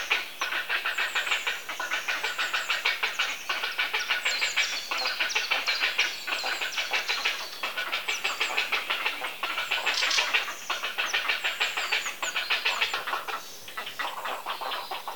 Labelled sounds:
Grey Heron (Ardea cinerea)